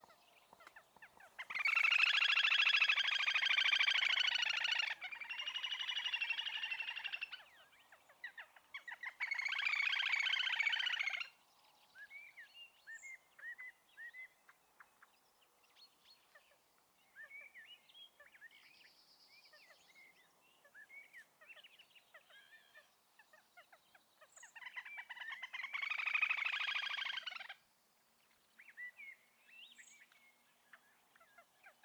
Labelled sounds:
Little Grebe (Tachybaptus ruficollis)
- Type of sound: song
- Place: Liausson, Hérault, Occitanie, France
- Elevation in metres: 140
- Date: 2016-02-26 09:00